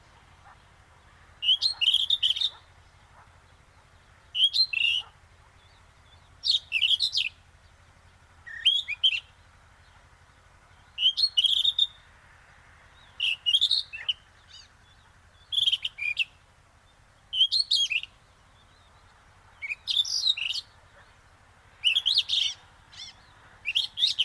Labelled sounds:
Rufous-tailed Scrub Robin (Cercotrichas galactotes)